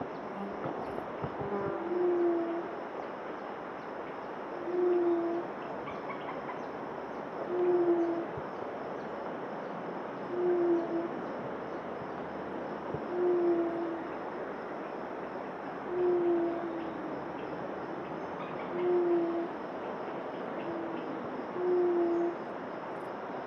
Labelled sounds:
Ruddy Quail-Dove (Geotrygon montana)
- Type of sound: song
- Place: Apolo (near Pogije), Franz Tamayo, Departamento de La Paz, Bolivia
- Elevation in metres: 1300
- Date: 2021-12-10 10:21